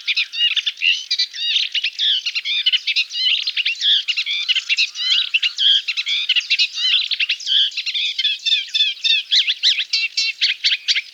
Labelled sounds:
Eurasian Reed Warbler (Acrocephalus scirpaceus)
- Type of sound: song